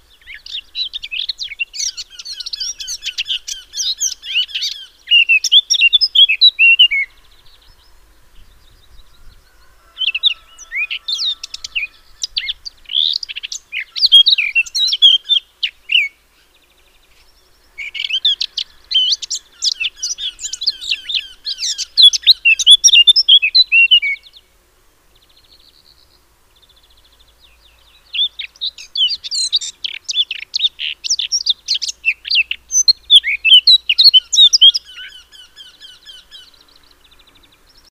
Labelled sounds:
Eurasian Blackcap (Sylvia atricapilla)
- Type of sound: song